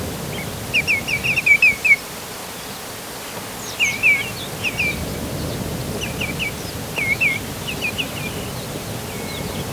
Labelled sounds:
Common Greenshank (Tringa nebularia)
- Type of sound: flight call
- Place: Kuş cenneti kuş gözlem kulesi, Silifke, Mersin, Turkey
- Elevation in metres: 0
- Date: 2023-05-06 06:30